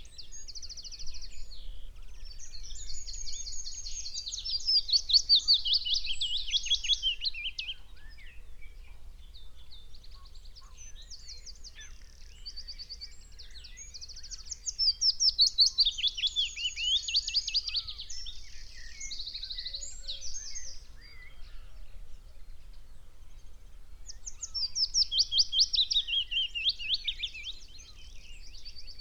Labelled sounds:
Willow Warbler (Phylloscopus trochilus)
- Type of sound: song